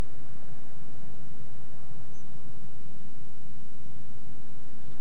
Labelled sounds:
Spotted Flycatcher (Muscicapa striata)
- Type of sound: nocturnal flight call
- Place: Carne, Wexford, County Wexford, Ireland
- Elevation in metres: 0
- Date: 2022-09-08 00:00